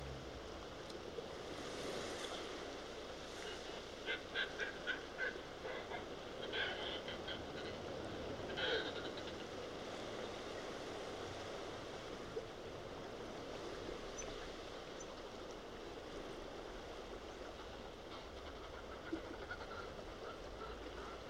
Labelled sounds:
Northern Fulmar (Fulmarus glacialis)
- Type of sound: call
- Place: Ballycotton, Cork, County Cork, Ireland
- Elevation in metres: 0
- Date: 2020-06-18 06:30
- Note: small colony recorded with calm sea sounds in background